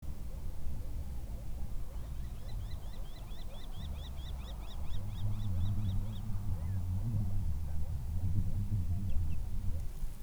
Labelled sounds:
Common Kestrel (Falco tinnunculus)
- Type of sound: flight call
- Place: Surgutsky District, Khanty-Mansiyskiy avtonomnyy okrug, Russian Federation
- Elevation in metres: 100
- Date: 2018-06-09 22:00